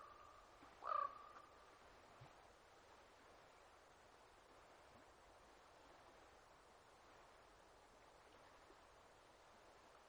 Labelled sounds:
Northern Raven (Corvus corax)
- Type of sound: call